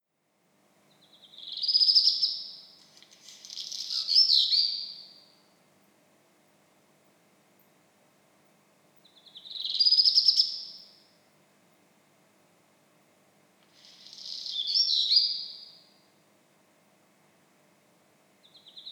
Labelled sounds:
Black Redstart (Phoenicurus ochruros)
- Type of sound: song
- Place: Cordes-sur-Ciel, Tarn, Occitanie, France
- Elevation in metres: 280
- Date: 2020-04-26 04:00